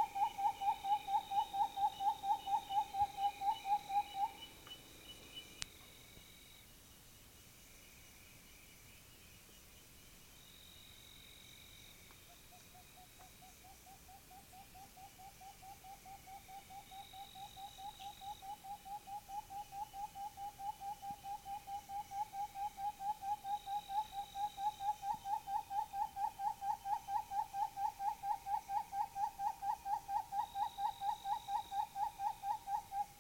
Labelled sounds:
Rufescent Screech Owl (Megascops ingens)
- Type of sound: song